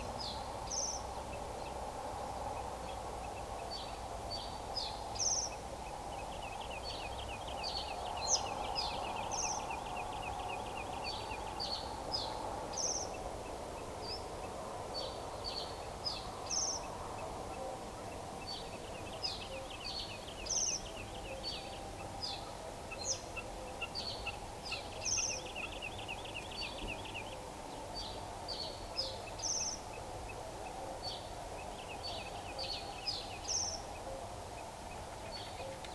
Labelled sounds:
Common Reed Bunting (Emberiza schoeniclus)
- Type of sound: song